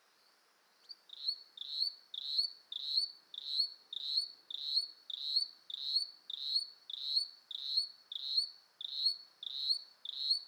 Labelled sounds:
Dalat Bush Warbler (Locustella idonea)
- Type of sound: song